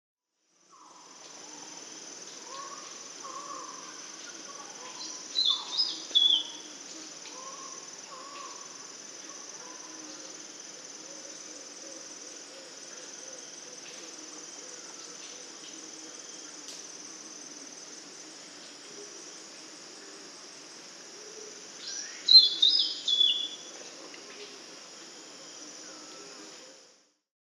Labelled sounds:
Yellow-bellied Longbill (Toxorhamphus novaeguineae)
- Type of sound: song
- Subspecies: novaeguineae
- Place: near Marandan Weser, Batanta, Indonesia
- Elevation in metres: 30
- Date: 2019-08-24 09:00